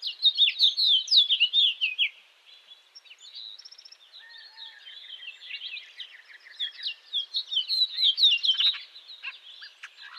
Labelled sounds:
Bullock's Oriole (Icterus bullockii)